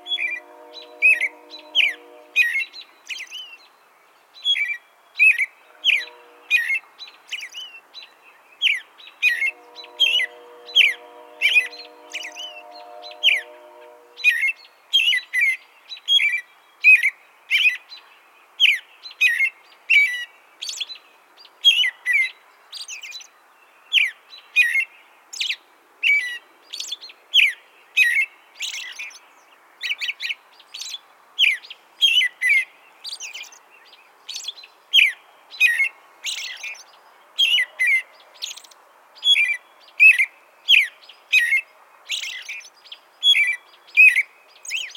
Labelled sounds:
American Robin (Turdus migratorius)
- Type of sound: song